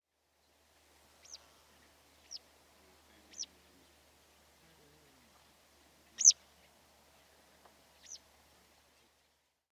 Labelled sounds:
Citrine Wagtail (Motacilla citreola)
- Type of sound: call
- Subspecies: citreola
- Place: Mankhan, Khovd, Mongolia
- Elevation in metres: 1300
- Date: 2022-09-06 06:30